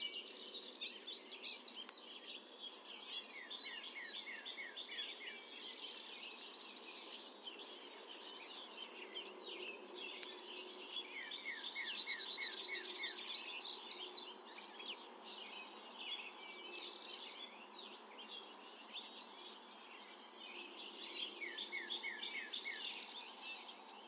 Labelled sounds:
Prairie Warbler (Setophaga discolor)
- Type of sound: song